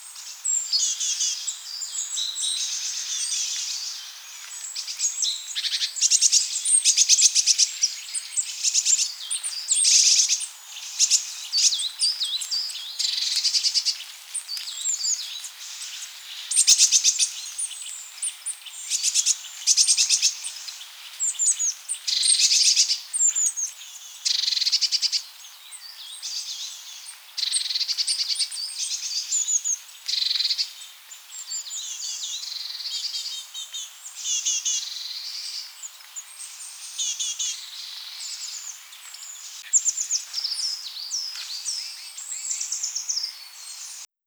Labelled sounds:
Eurasian Blue Tit (Cyanistes caeruleus)
- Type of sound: call
- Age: adult
- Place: Wald Hagenheim (near Hofstetten), Upper Bavaria, Bavaria, Germany
- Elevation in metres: 700
- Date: 2023-02-04 09:25
- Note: several Bluetits, at least six, moving very lively with different calls. About 0°C